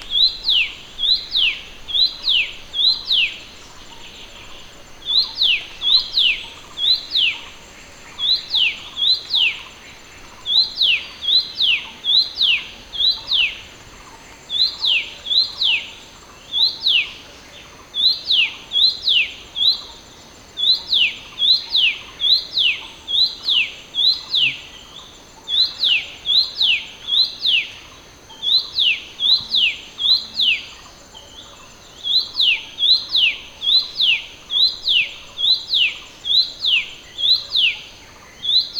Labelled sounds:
Buff-breasted Babbler (Pellorneum tickelli)
- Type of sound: song